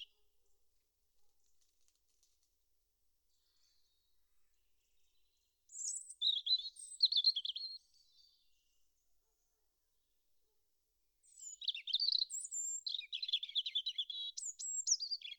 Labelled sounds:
European Robin (Erithacus rubecula)
- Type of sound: song